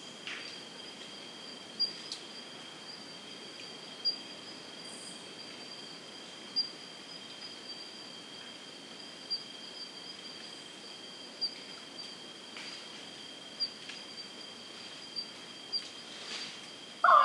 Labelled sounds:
Orange-footed Scrubfowl (Megapodius reinwardt)
- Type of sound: song